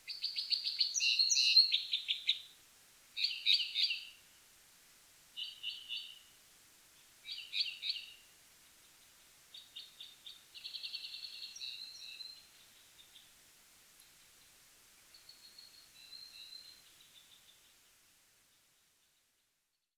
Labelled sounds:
Two-barred Crossbill (Loxia leucoptera)